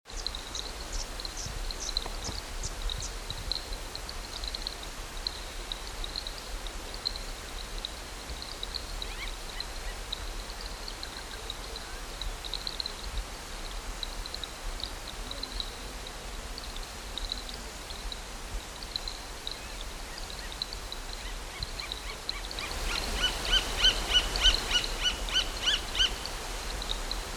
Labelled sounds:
Roadside Hawk (Rupornis magnirostris)
- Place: Área La Ceja/Toche, Colombia
- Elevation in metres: 2800
- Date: 1998-06-08